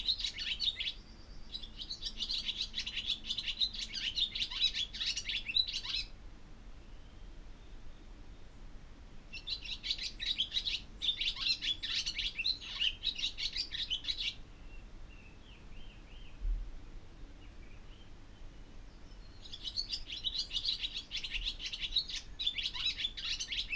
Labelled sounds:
Barn Swallow (Hirundo rustica)
- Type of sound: song